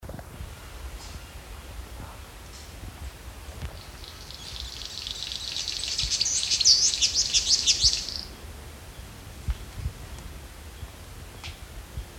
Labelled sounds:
King of Saxony Bird-of-paradise (Pteridophora alberti)
- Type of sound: song
- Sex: male
- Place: Baily bridge, below Tari Gap, Southern Highlands, Papua New Guinea
- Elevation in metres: 2460
- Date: 2006-12-25 10:10
- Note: Tape ref. B 344-348